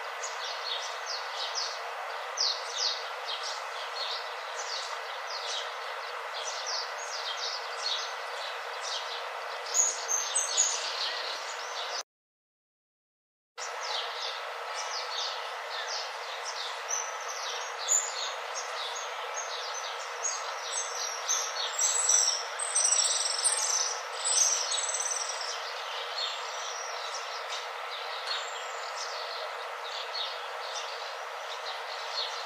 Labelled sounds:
Little Swift (Apus affinis)
- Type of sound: flight call